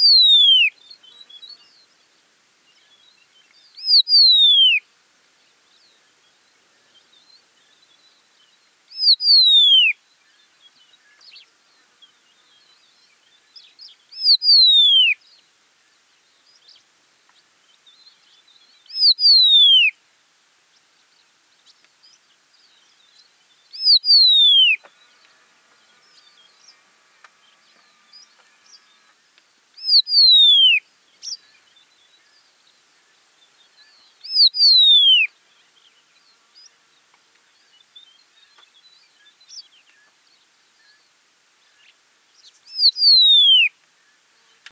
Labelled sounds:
Cape Long-billed Lark (Certhilauda curvirostris)
- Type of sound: song